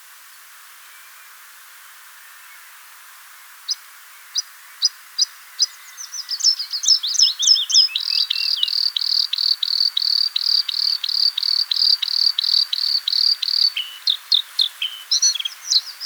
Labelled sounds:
Bluethroat (Luscinia svecica)